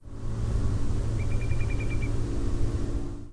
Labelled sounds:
Eurasian Whimbrel (Numenius phaeopus)
- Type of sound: call, nocturnal flight call
- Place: Great Britain (near Biggleswade), Central Bedfordshire, England, United Kingdom
- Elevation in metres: 30
- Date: 2019-04-24 02:30